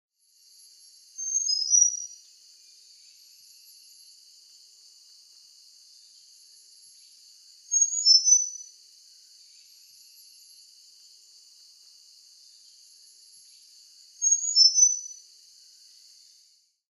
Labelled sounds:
Rufous-chested Flycatcher (Ficedula dumetoria)
- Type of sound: song
- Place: Taman Negara, Pahang, Malaysia
- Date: 2014-05-30 08:00